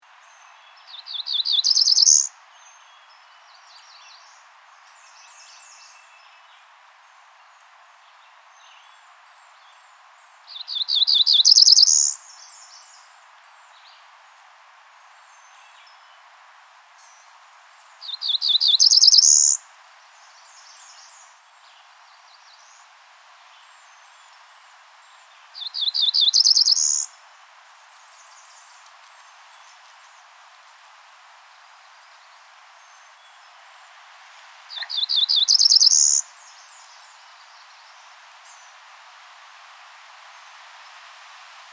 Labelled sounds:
Cerulean Warbler (Setophaga cerulea)
- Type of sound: song
- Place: Rush, Buffalo National River, Searcy Co., Arkansas, United States
- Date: 2009-04-26 13:00